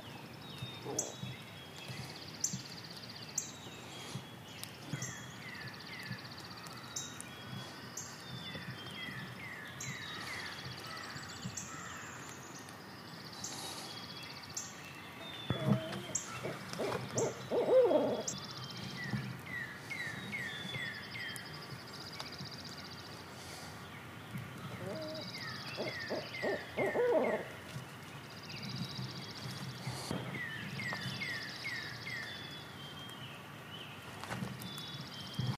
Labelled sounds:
Northern Cardinal (Cardinalis cardinalis)